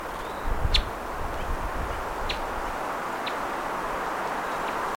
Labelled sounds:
Hepatic Tanager (Piranga hepatica)
- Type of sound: call
- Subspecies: hepatica
- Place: Pinery Canyon, Cochise County, Arizona, United States
- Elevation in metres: 2100
- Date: 2016-05-21 08:00